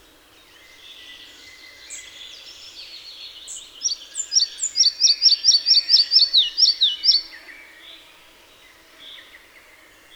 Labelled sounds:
Red-breasted Flycatcher (Ficedula parva)